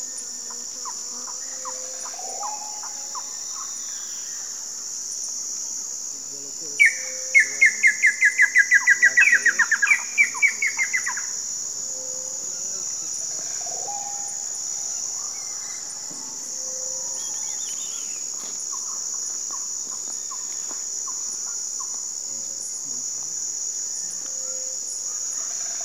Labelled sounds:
White-lined Antbird (Myrmoborus lophotes)
- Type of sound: song